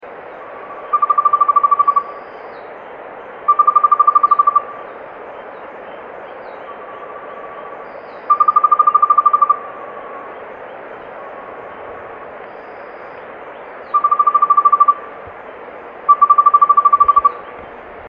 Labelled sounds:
Yellow-rumped Tinkerbird (Pogoniulus bilineatus)
- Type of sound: song
- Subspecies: fischeri
- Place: Arabuko-Sokoke Forest, Kenya
- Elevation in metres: 60
- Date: 2009-07-02